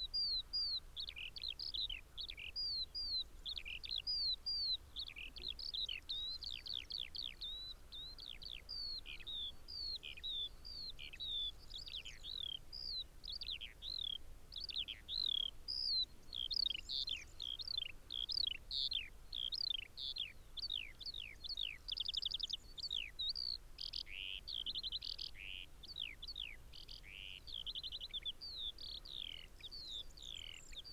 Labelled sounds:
Eurasian Skylark (Alauda arvensis)
- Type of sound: song